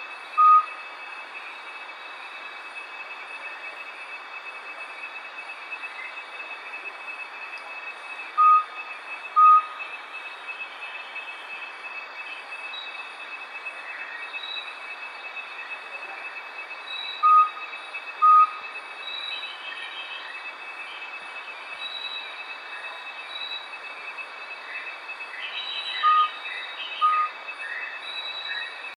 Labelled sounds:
Mountain Scops Owl (Otus spilocephalus)
- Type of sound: song